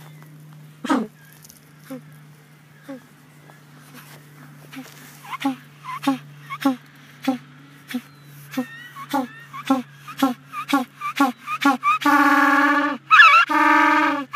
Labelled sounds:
African Penguin (Spheniscus demersus)
- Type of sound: call